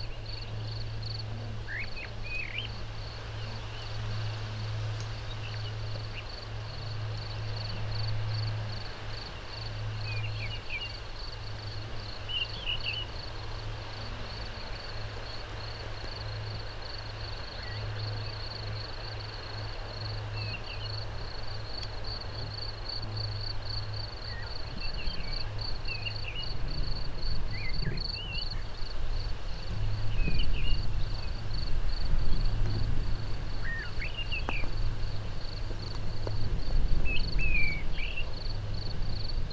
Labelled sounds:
Mistle Thrush (Turdus viscivorus)
- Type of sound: song